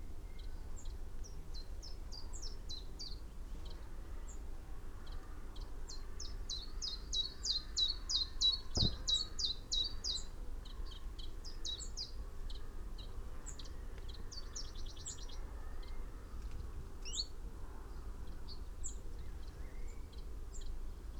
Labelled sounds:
Common Chiffchaff (Phylloscopus collybita)